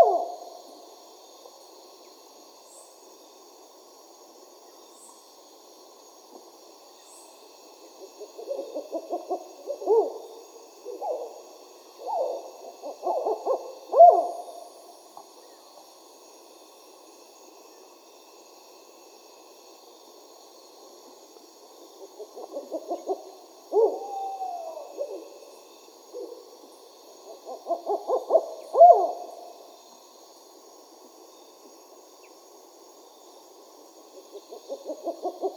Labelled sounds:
Black-and-white Owl (Strix nigrolineata)
- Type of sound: song